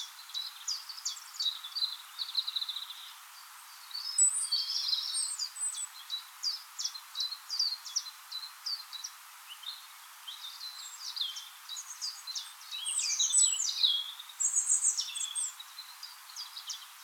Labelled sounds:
European Robin (Erithacus rubecula)
- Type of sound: song